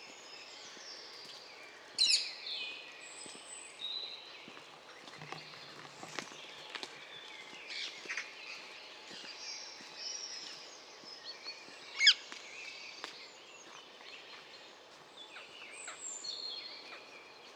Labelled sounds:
Alexandrine Parakeet (Psittacula eupatria)